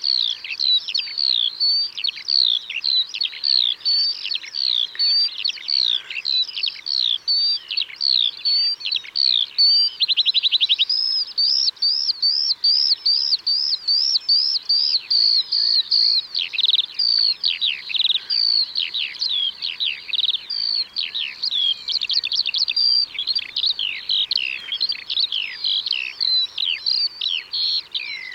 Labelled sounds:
Eurasian Skylark (Alauda arvensis)
- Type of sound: song